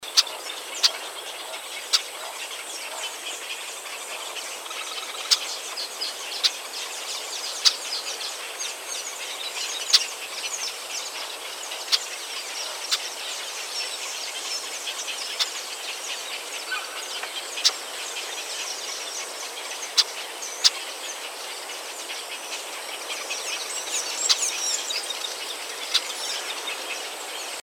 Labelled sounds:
Eastern Golden Weaver (Ploceus subaureus)
- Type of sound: call
- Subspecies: aureoflavus
- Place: Makindu (Hunter's Lodge), Kenya
- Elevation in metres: 950
- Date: 2018-11-30 11:49